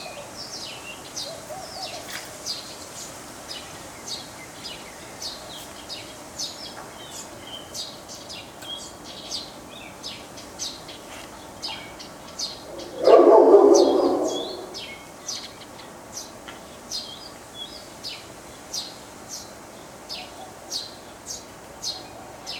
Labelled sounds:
Eurasian Tree Sparrow (Passer montanus)